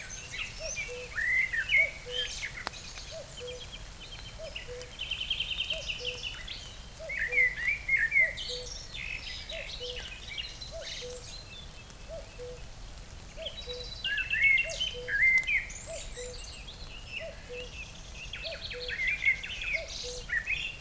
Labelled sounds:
Common Blackbird (Turdus merula)